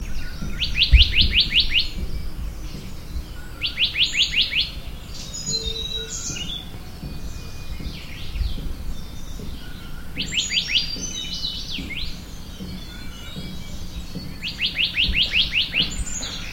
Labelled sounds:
Black-naped Monarch (Hypothymis azurea)
- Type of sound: song
- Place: Guangxi province, Yizhou, Beishanzhen, Shizi mountain, China
- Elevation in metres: 280
- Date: 2011-04-18